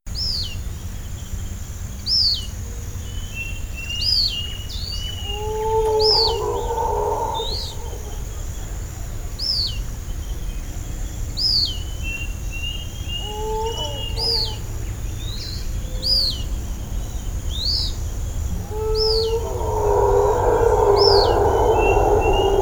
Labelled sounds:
Greenish Elaenia (Myiopagis viridicata)
- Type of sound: song
- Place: Finca Bayano (La Jagua Marsh), Panama
- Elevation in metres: 0
- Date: 2018-01-12 06:22